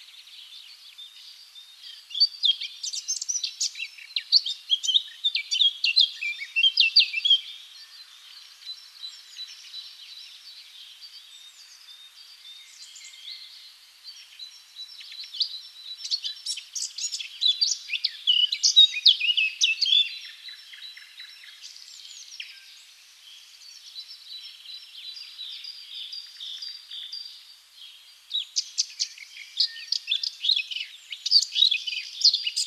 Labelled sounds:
Eurasian Blackcap (Sylvia atricapilla)
- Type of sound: song